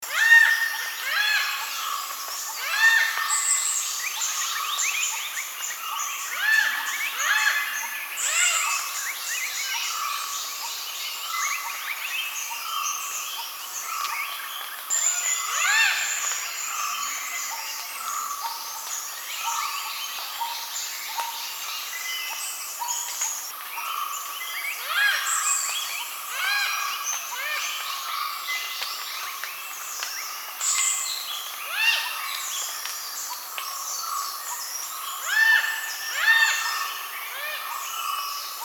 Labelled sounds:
Malabar Grey Hornbill (Ocyceros griseus)
- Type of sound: call
- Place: Thattekad Bird Sanctuary--Urulanthanni, Idukki County, Kerala, India
- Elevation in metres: 60
- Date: 2016-02-01 08:41